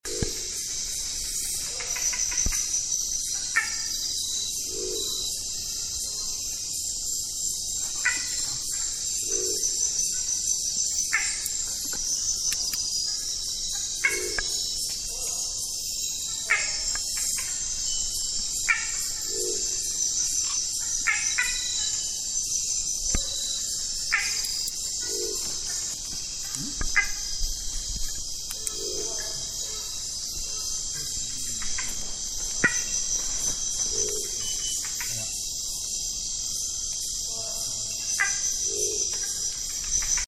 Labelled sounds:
Crested Owl (Lophostrix cristata)
- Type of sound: song
- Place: Orellana, Ecuador
- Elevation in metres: 240
- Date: 2012-12-20 22:30